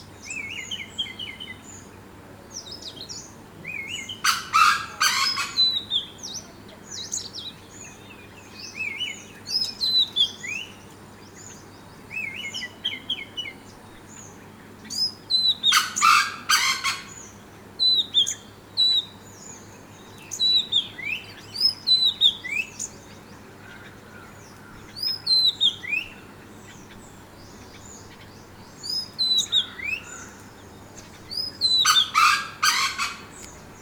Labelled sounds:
Grey Junglefowl (Gallus sonneratii)
- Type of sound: song
- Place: Anaikatti, Coimbatore, India
- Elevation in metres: 700
- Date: 2020-05-05 16:00